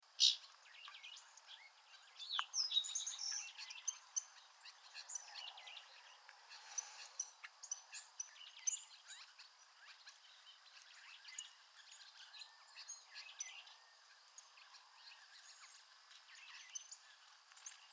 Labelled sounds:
Dickcissel (Spiza americana)
- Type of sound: call
- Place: Rodeo, Hidalgo County, New Mexico, United States
- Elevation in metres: 1200
- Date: 2019-09-27 07:41
- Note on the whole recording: continuing presence of many of this normally rare migrant; periodic buzz calls; a few chip calls toward the end